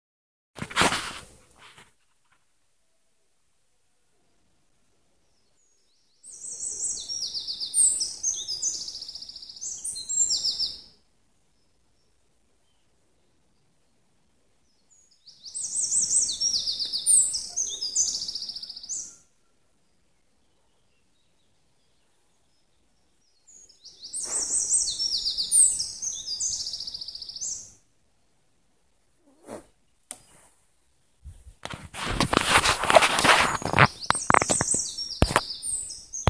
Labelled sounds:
Eurasian Wren (Troglodytes troglodytes)
- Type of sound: song
- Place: Gmina Dębica (near Dębica), dębicki, Województwo podkarpackie, Poland
- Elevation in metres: 260
- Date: 2018-05-01 06:30